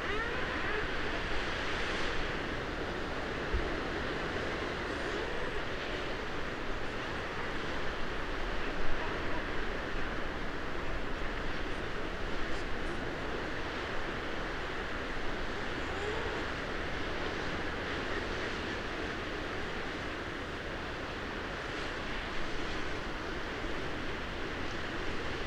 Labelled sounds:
Common Murre (Uria aalge)
- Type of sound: call